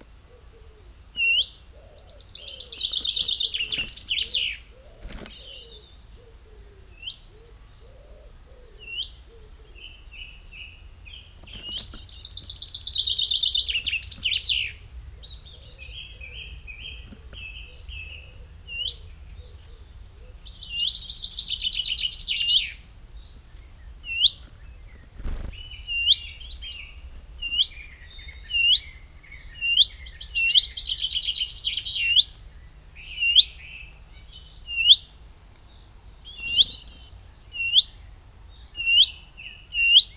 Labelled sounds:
Willow Warbler (Phylloscopus trochilus)